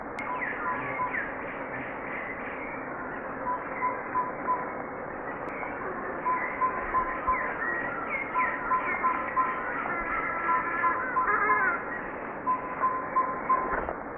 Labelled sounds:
Yellow-rumped Tinkerbird (Pogoniulus bilineatus)
- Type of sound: call
- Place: Vikongwa camp and general area, Ndundulu, Udzungwa Mts, Tanzania
- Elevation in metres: 1575
- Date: 2018-11-04 15:27
- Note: Volume increase and very aggressive low pass filter applied using Audacity. Also, have cut away noise